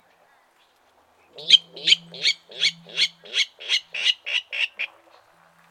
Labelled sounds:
Virginia Rail (Rallus limicola)
- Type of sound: call
- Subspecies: limicola
- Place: Great Meadows National Wildlife Refuge, Concord, Middlesex Co., Massachusetts, United States
- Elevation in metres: 100
- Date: 2010-07-06